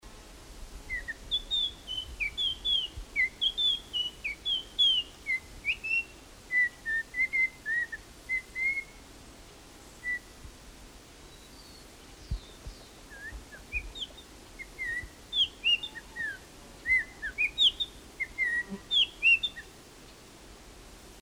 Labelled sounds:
Yellow-backed Oriole (Icterus chrysater)
- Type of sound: song
- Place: Alrededores de Toche, Cajamarca, Tolima, Colombia
- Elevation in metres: 2000
- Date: 1998-07-20 09:59